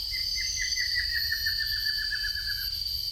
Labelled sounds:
Scarlet-rumped Trogon (Harpactes duvaucelii)
- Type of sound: song
- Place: Panti Bird Sanctuary, Johor, Malaysia
- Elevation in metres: 10
- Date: 2022-04-17 09:30